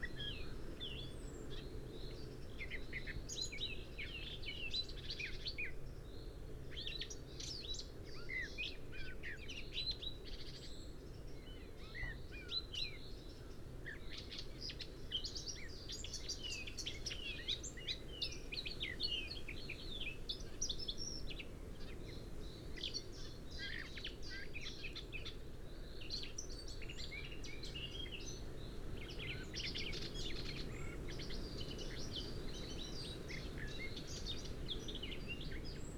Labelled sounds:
Eurasian Blackcap (Sylvia atricapilla)
- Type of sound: song